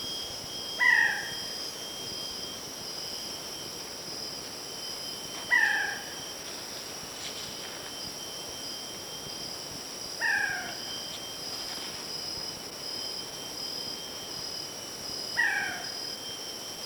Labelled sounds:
Malayan Banded Pitta (Hydrornis irena)
- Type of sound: call